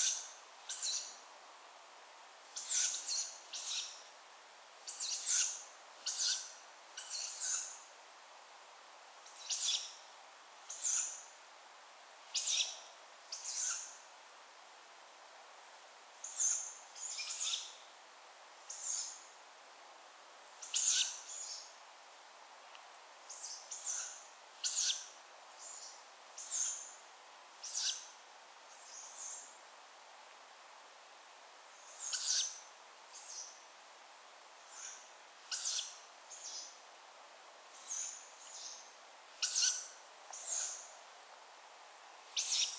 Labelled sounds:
Tawny Owl (Strix aluco)
- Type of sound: begging call